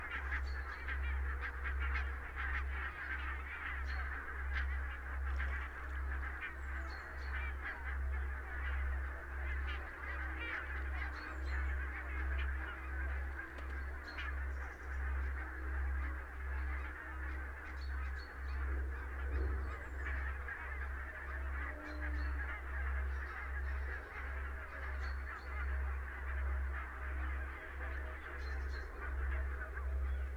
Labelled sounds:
Barnacle Goose (Branta leucopsis)
- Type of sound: call, flight call
- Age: adult
- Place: Caerlaverock WWT, Dumfriesshire, Scotland, United Kingdom
- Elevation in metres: 10
- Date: 2021-01-22 08:09
- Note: Barnacle geese call ... dap 4060s in parabolic to MixPre3 ... not edited ... background noise